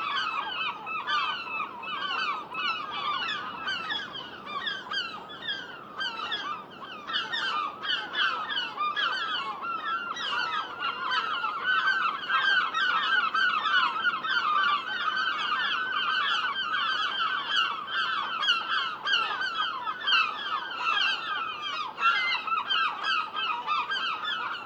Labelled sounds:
European Herring Gull (Larus argentatus)
- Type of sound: call